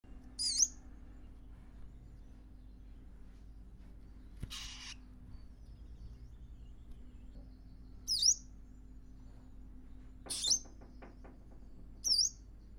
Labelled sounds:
Yellow-browed Warbler (Phylloscopus inornatus)
- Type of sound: alarm call, call
- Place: Meijendel, Haagse Waterleidingduinen, Netherlands
- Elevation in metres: 10
- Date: 2015-10-02 13:00
- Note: Bird in the hand, giving alarm calls, contact calls and a mixture of these